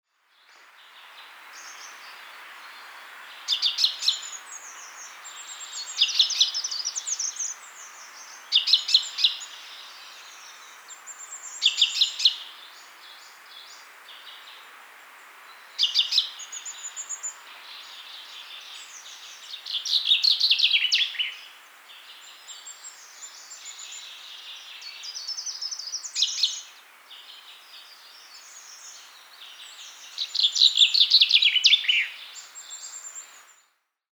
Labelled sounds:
Common Chaffinch (Fringilla coelebs)
- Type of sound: call, song
- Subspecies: africana
- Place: Ifrane NP, Morocco
- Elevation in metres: 1750
- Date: 2014-03-12 8:00